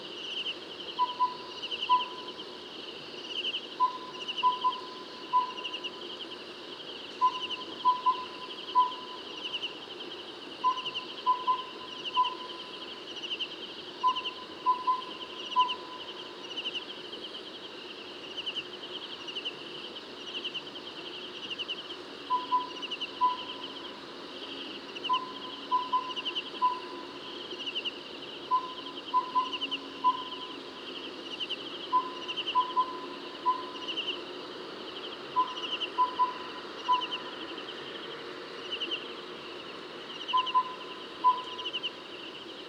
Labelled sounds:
Collared Owlet (Taenioptynx brodiei)
- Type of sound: song
- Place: Meishan, Taiwan
- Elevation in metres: 850
- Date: 2021-03-19 05:30